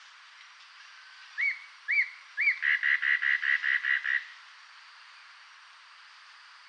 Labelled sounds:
Pearly Antshrike (Megastictus margaritatus)
- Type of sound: song
- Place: Allpahuayo-Mishana Reserve, Loreto, Peru
- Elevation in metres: 130
- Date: 2015-05-29 14:00